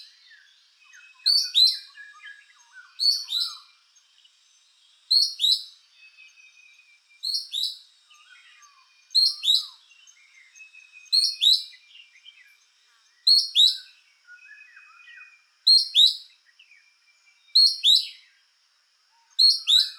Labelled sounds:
Hodgson's Hawk-Cuckoo (Hierococcyx nisicolor)
- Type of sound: song